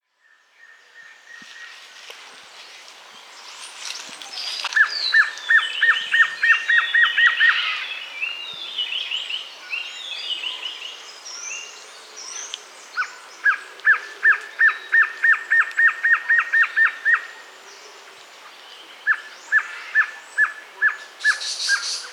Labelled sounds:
Black-crested Antshrike (Sakesphorus canadensis)
- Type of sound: song
- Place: Finca La Fortuna, Vereda Caribabare, Tame, Arauca, Colombia
- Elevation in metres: 295
- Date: 2015-03-31 07:43
- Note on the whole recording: ID accurancy: 75%. Habitat: Second growth forest border. Distance to mic: 20 m. Tascam DR-100MKII, Sennheiser ME66. Reference: 150331_2237